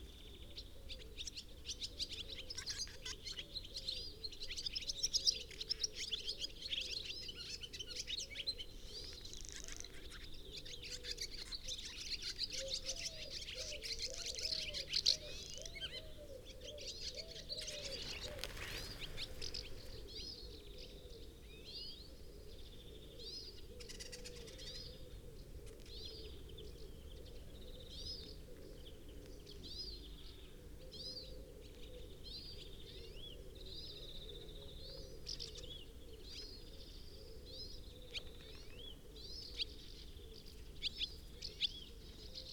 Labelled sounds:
Barn Swallow (Hirundo rustica)